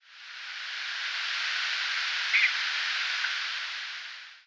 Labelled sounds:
Little Bittern (Ixobrychus minutus)
- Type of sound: flight call
- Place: Tychy Hetmańska (near Tychy), Tychy, śląskie, Poland
- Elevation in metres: 260
- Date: 2019-07-26 01:54